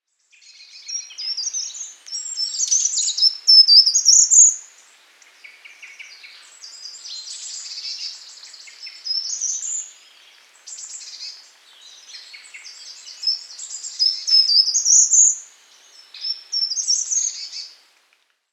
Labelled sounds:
Short-toed Treecreeper (Certhia brachydactyla)
- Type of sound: song
- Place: Serranía de Ronda (near Parauta), Málaga, Andalucía, Spain
- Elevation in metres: 1200
- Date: 2016-03-24 08:30